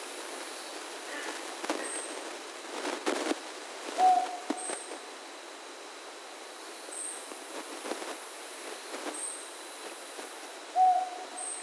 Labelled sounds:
Pemba Scops Owl (Otus pembaensis)
- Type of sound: song